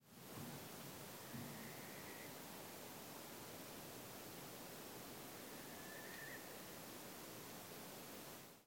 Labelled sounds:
Western Barn Owl (Tyto alba)
- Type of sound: flight call
- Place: Alvega e Concavada (near Concavada), Abrantes, Santarém, Portugal
- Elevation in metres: 100
- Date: 2021-03-16 02:30